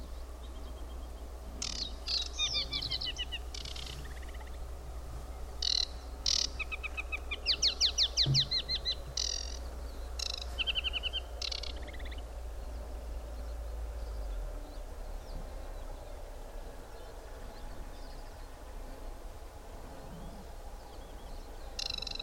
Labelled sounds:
Aquatic Warbler (Acrocephalus paludicola)
- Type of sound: song